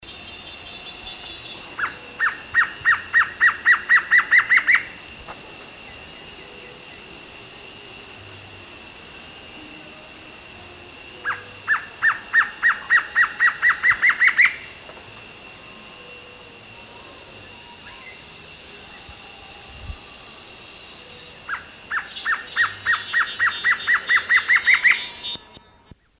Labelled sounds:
Black-crested Antshrike (Sakesphorus canadensis)
- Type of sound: song
- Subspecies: intermedius
- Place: Finca La Pradera, Parroquia Remolinos, Municipio Puerto Lopez, Meta, Colombia
- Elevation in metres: 400
- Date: 2000-04-21